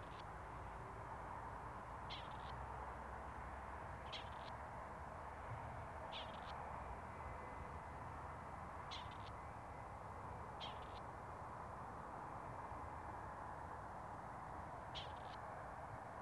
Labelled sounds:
Grey Partridge (Perdix perdix)
- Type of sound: song